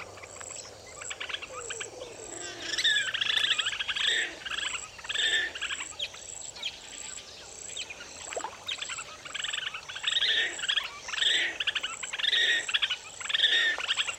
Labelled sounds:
Black Crake (Zapornia flavirostra)
- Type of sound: song